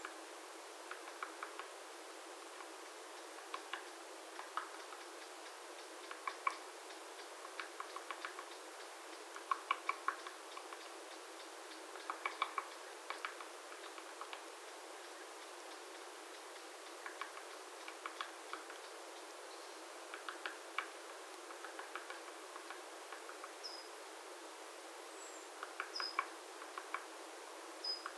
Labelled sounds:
Great Spotted Woodpecker (Dendrocopos major)